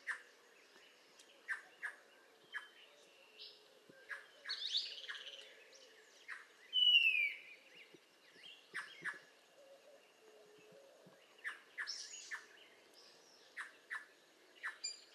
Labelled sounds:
Rufous-backed Thrush (Turdus rufopalliatus)
- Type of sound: alarm call